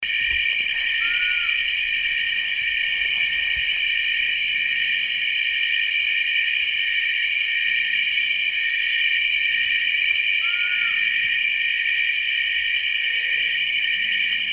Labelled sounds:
Sandy Scops Owl (Otus icterorhynchus)
- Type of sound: song
- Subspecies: holerythrus
- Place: Rengo Camp, Korup National Park, Cameroon
- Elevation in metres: 100
- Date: 2012-03-30
- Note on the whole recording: not 100% as the bird was not seen but Sandy Scops is the only owl I've found that has a single note repetition with this kind of spacing. Sorry about the snoring from the next tent